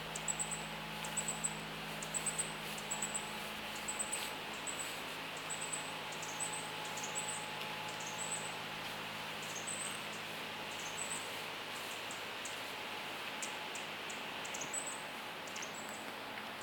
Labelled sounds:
Fire-breasted Flowerpecker (Dicaeum ignipectus)
- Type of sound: song
- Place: Wuling-farm, Heping District, Taichung City, Taiwan
- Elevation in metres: 1720
- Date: 2016-09-07 16:30
- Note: Deside the river